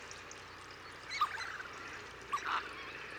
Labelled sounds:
Tufted Duck (Aythya fuligula)
- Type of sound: song
- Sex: male
- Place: Arrondissement de Quimper (near Plogoff), Finistere, Brittany, France
- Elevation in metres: 0
- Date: 2024-02-12 18:30